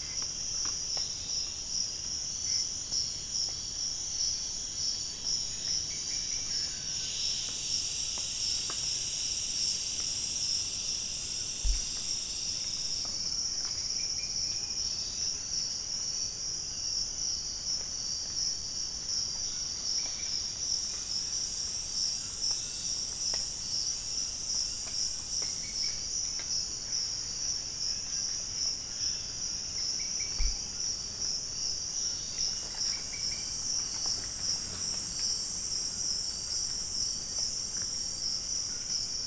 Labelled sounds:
Pelzeln's Tody-Tyrant (Hemitriccus inornatus)
- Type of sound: song